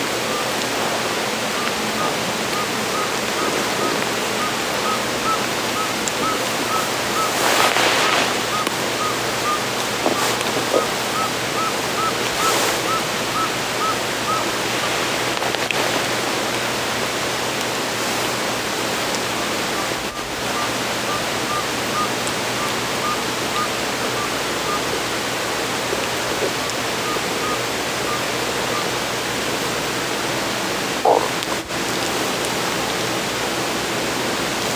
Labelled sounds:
Northern Saw-whet Owl (Aegolius acadicus)
- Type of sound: song
- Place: Steamboat Springs, Routt County, Colorado, United States
- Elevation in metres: 2300
- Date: 2023-12-16 5:45